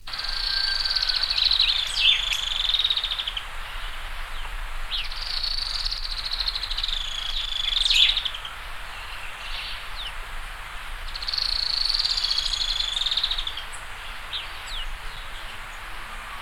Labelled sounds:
Rusty-vented Canastero (Asthenes dorbignyi)
- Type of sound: song
- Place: Cerro Tunari area, Bolivia
- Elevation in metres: 3000
- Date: 1994-12-28
- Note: ID certainty 90%. (Archiv. tape 26 side B track 31 seq. A)